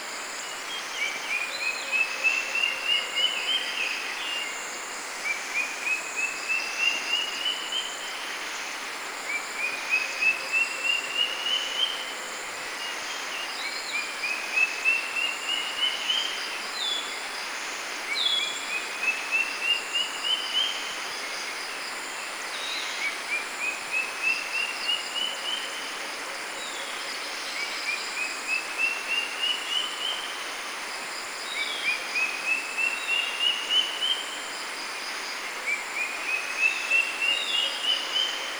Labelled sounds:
Philippine Drongo-Cuckoo (Surniculus velutinus)
- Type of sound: song
- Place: Pagbilao Zigzag Road (near Pagbilao), Quezon, Calabarzon, Philippines
- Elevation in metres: 170
- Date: 1985-03-19 06:40